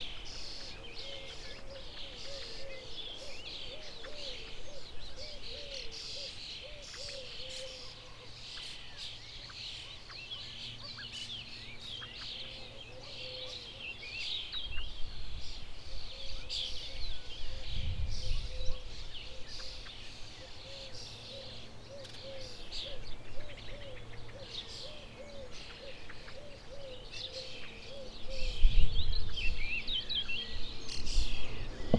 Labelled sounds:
Common Starling (Sturnus vulgaris)
- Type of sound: alarm call, call
- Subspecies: granti
- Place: Paul da Pedreira do Cabo Da Praia, Praia da Vitória, Azores, Portugal
- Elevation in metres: 0
- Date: 2023-07-16 17:20